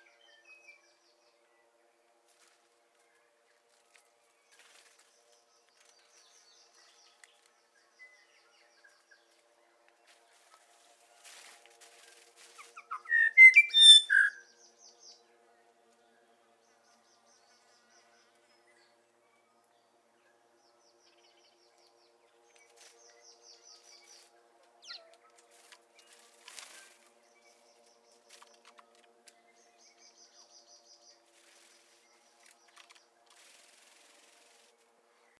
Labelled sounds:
New Zealand Bellbird (Anthornis melanura)